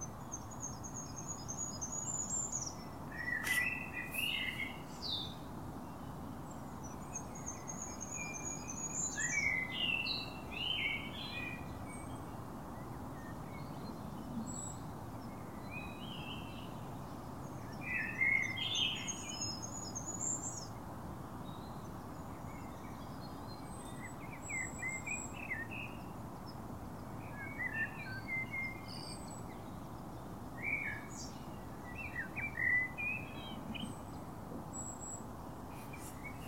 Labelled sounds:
Goldcrest (Regulus regulus)